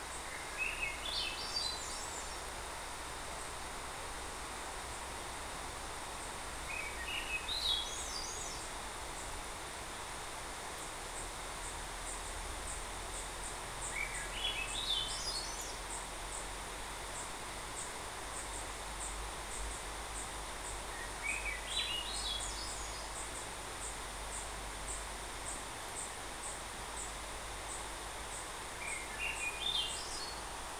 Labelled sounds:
Swainson's Thrush (Catharus ustulatus)
- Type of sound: song
- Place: Les Laurentides Regional County Municipality (near Mont-Tremblant), Laurentides, Quebec, Canada
- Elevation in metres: 650
- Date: 2023-07-15 12:00
- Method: in the hand
- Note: En français le nom est Grive à dos olive